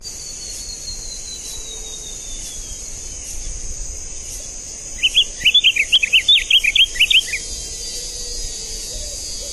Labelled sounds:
Diademed Tanager (Stephanophorus diadematus)
- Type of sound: song
- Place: Termas del Arapey, Salto, Uruguay
- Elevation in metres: 40
- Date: 2014-03-12 11:30